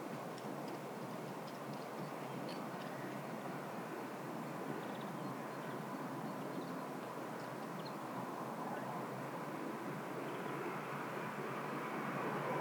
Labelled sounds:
European Greenfinch (Chloris chloris)
- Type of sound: call
- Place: Bobingen / Schwettinger -in Bayern, Germany
- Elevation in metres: 516
- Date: 2022-01-29